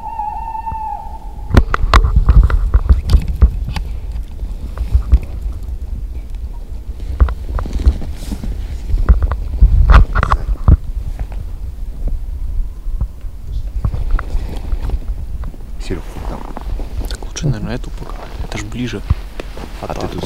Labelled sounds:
Tawny Owl (Strix aluco)
- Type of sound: song